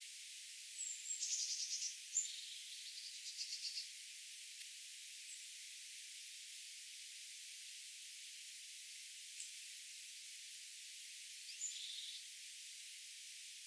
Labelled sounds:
Eurasian Blue Tit (Cyanistes caeruleus)
- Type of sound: call
- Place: Stadtwald Augsburg, WEST OF LANGES GERÄUMT, Germany
- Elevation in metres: 500
- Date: 2015-07-18 17:30